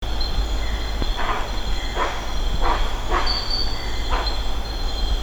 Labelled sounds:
Spix's Guan (Penelope jacquacu)
- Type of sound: alarm call
- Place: Ramal Seringal Cachoeira, Xapuri, Acre, Brazil
- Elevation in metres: 260
- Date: 2013-06-25 05:30